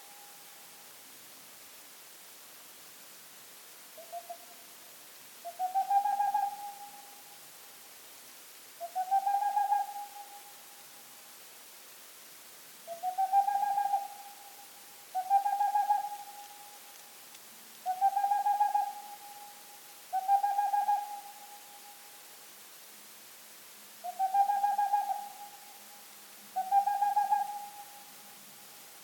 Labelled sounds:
Boreal Owl (Aegolius funereus)
- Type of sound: song